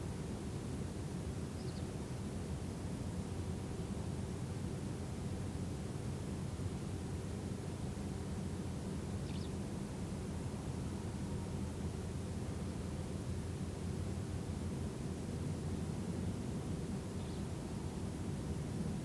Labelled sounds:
Eurasian Skylark (Alauda arvensis)
- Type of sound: nocturnal flight call
- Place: Kalmthout, Antwerpen, Vlaanderen, Belgium
- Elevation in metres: 20
- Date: 2020-10-03 02:00